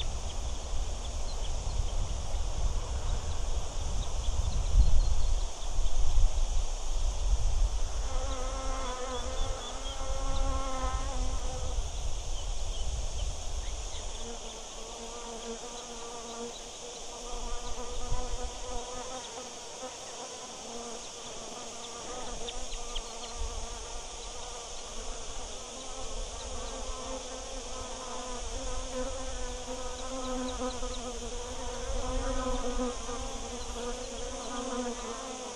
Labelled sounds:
Red Crossbill (Loxia curvirostra)